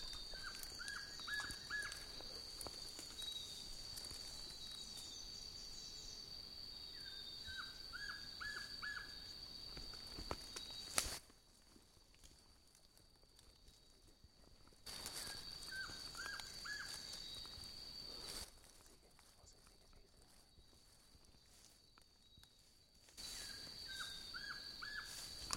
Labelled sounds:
Masked Trogon (Trogon personatus)
- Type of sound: song